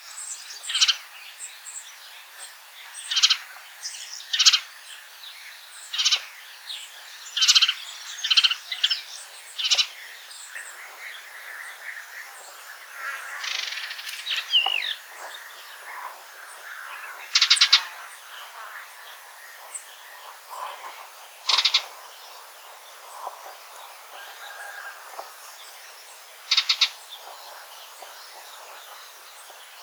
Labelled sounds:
Melodious Warbler (Hippolais polyglotta)
- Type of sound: alarm call
- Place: Vauvert, Gard, Languedoc-Roussillon, France
- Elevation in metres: 0
- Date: 2017-06-14 17:00